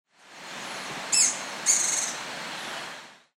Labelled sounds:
Slaty-capped Flycatcher (Leptopogon superciliaris)
- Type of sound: song
- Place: DCS Campoalegre - Carretera entrada San Vicente, Santa Rosa de Cabal, Risaralda, Colombia
- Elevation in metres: 2600
- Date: 2023-07-16 06:30